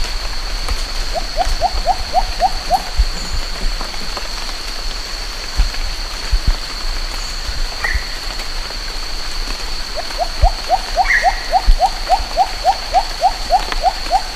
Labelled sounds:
Amboyna Cuckoo-Dove (Macropygia amboinensis)
- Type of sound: song